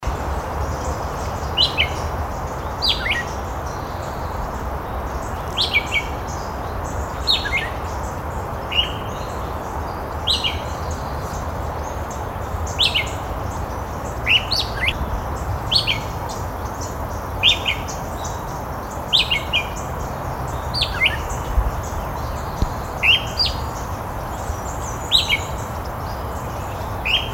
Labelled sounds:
Blue Mockingbird (Melanotis caerulescens)
- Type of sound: song
- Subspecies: caerulescens
- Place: Guadalajara, Guadalajara, Jalisco, Mexico
- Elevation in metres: 1600
- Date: 2015-10-07 12:00